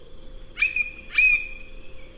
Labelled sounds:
Blond-crested Woodpecker (Celeus flavescens)
- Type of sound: song
- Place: Green Trail, Reserva Ecológica de Guapiaçu, RJ, Brazil
- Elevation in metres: 170
- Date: 2018-07-01 07:30